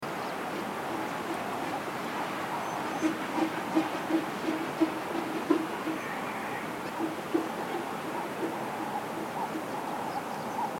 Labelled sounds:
Marabou Stork (Leptoptilos crumenifer)
- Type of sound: flight call
- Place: Ndutu Safari Lodge, Ngorongoro, Arusha Region, Tanzania
- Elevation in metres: 1600
- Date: 2017-11-03 16:41